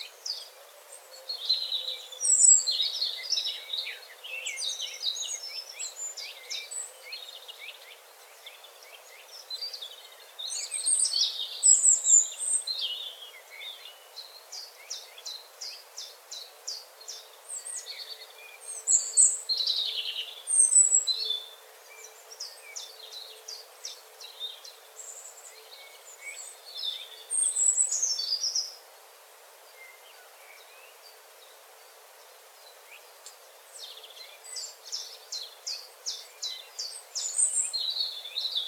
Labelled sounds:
European Robin (Erithacus rubecula)